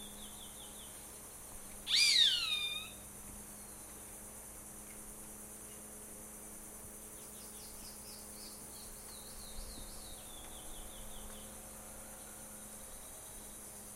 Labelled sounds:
Roadside Hawk (Rupornis magnirostris)
- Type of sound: call